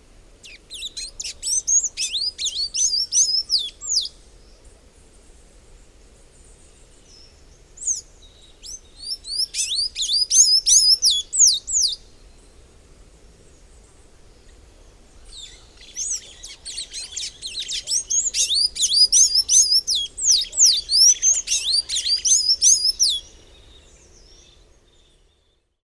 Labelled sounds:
Sayaca Tanager (Thraupis sayaca)
- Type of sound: song